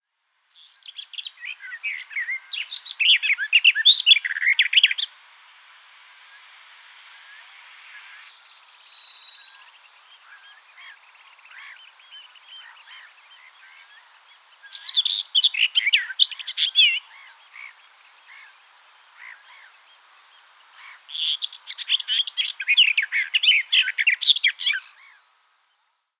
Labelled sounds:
Garden Warbler (Sylvia borin)
- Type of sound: song
- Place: Verdalsora, Verdal, Nord-Trøndelag, Norway
- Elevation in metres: 0
- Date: 2015-06-18 13:00